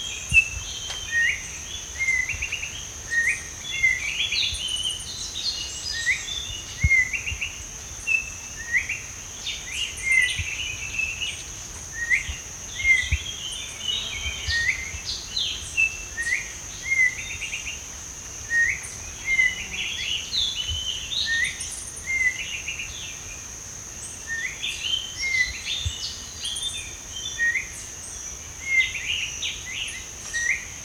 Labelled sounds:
Yellow-backed Oriole (Icterus chrysater)
- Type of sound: song